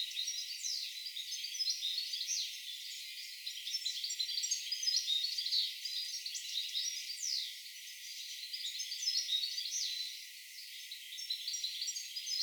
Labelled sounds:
European Goldfinch (Carduelis carduelis)
- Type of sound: song